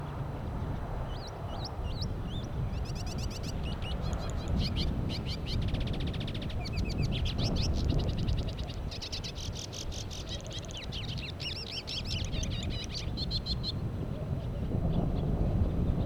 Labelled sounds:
Ethiopian Swallow (Hirundo aethiopica)
- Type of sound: call, song
- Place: University Campus, Maiduguri, Borno, Nigeria
- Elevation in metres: 320
- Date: 2022-03-27 16:00